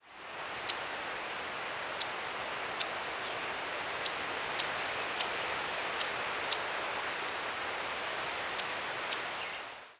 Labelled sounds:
Mauritius Fody (Foudia rubra)
- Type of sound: call
- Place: Savanne Hiking Trail, Black River Gorges National Park, Savanne District, Mauritius
- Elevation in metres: 700
- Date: 2017-10-05 12:30